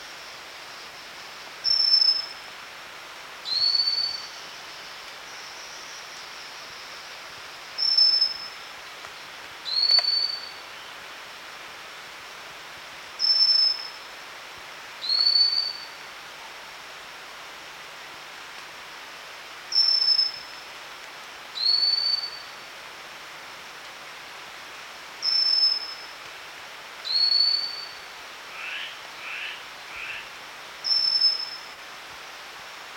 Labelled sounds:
Pygmy Cupwing (Pnoepyga pusilla)
- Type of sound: song
- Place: Base of Old road to Fraser's Hill. The Gap, Pahang, Malaysia
- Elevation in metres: 900
- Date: 1982-10-27 18:00
- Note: Dense undergrowth near forest stream along road to Bukit Fraser